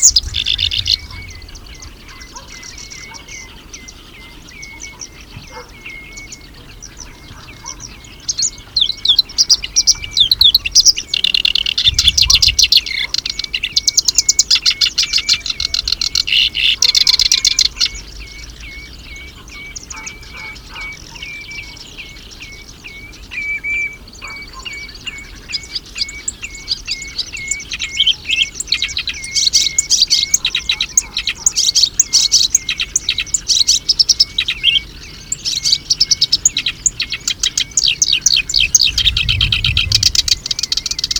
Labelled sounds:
Black-browed Reed Warbler (Acrocephalus bistrigiceps)
- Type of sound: song